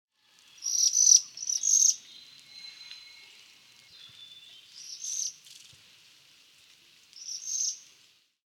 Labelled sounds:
Ryukyu Minivet (Pericrocotus tegimae)